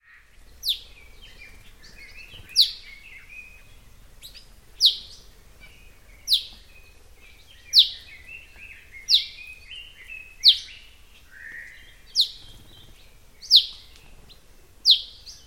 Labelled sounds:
Akiapolaau (Hemignathus wilsoni)
- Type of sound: begging call
- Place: Kulani, Mauna Loa Boy's School Unit, Hawaii County, Hawaii, United States
- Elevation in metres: 1800
- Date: 2013-09-01 16:56